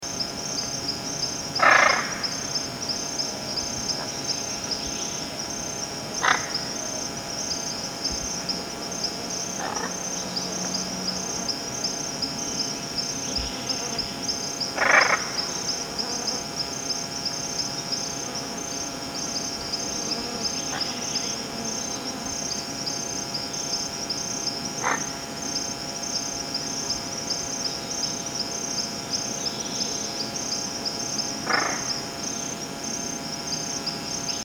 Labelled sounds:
Hyacinth Macaw (Anodorhynchus hyacinthinus)
- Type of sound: call
- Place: Parauapebas, Pará, Brazil
- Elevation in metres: 700
- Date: 2019-04-25 07:00